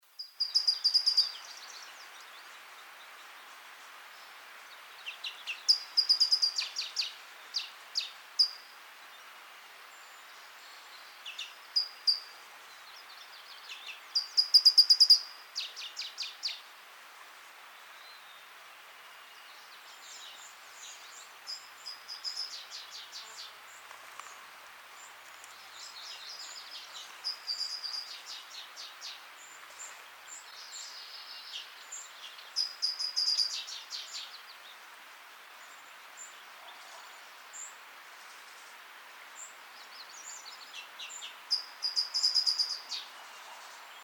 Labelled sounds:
California Towhee (Melozone crissalis)
- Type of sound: duet, song
- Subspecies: crissalis
- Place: Audubon Kern River Preserve, Weldon, CA, United States
- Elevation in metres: 800
- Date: 1995-06-23 15:00
- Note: two birds involved; seems like a duet in some fashion